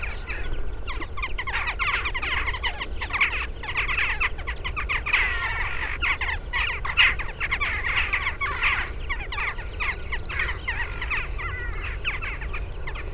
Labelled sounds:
Western Jackdaw (Coloeus monedula)
- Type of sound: flight call
- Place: Carolles, Manche, Normandie, France
- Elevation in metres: 60
- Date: 2021-10-13 09:30